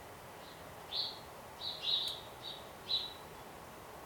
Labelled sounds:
House Sparrow (Passer domesticus)
- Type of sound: call
- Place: Châlons-en-Champagne, Marne, Grand Est, France
- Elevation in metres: 90
- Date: 2018-11-23 07:30